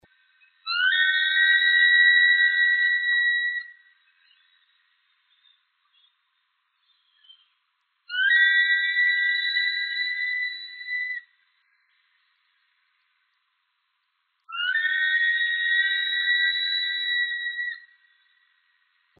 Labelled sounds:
Chaco Eagle (Buteogallus coronatus)
- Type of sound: call
- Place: Patrocínio, Minas Gerais State, Brazil
- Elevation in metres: 1100
- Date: 2011-03-08 17:30